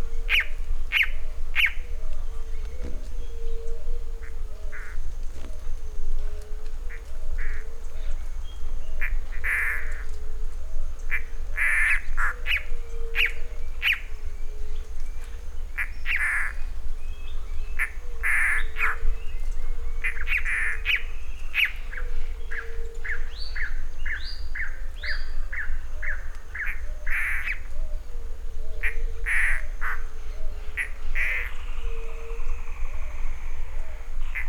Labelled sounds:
Mato Grosso Antbird (Cercomacra melanaria)
- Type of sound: song